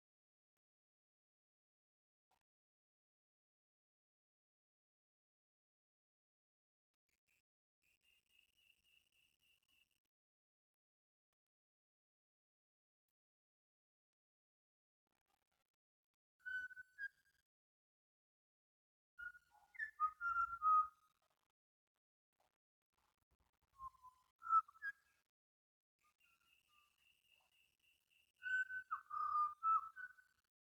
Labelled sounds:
Pied Butcherbird (Cracticus nigrogularis)
- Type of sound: song